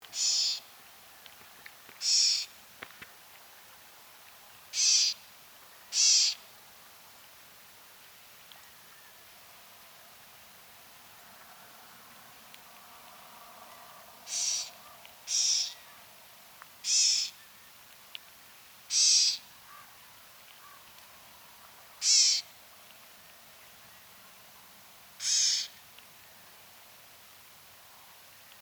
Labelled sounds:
Black-tailed Gnatcatcher (Polioptila melanura)
- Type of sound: call
- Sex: female
- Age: adult
- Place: Palo Verde Ecological Reserve, Riverside County, California, United States
- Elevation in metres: 90
- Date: 2020-03-31 07:00
- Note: About 5ft away in a quailbush strip along Colorado River